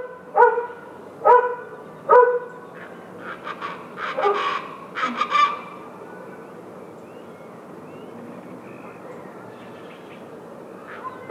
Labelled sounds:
Plain Chachalaca (Ortalis vetula)
- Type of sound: song